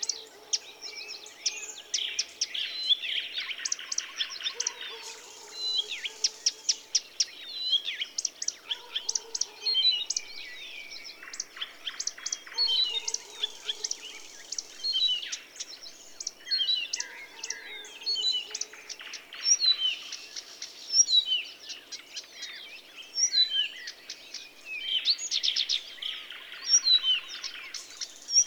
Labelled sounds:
Blyth's Reed Warbler (Acrocephalus dumetorum)